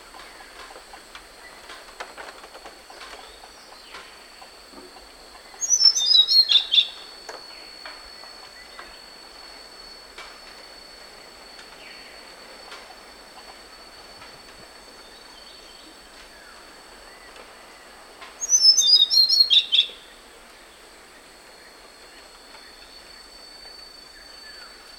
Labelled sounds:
Blue-throated Blue Flycatcher (Cyornis rubeculoides)